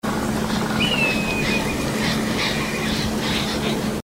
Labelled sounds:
Black Kite (Milvus migrans)
- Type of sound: call
- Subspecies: govinda
- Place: Ramada Hotel, Veranasi, Uttar Pradesh, India
- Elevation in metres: 200
- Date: 2011-03-11
- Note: Calling from a perch as another flew over